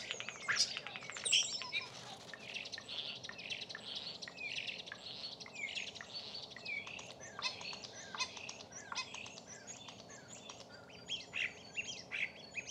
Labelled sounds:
Common Starling (Sturnus vulgaris)
- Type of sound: song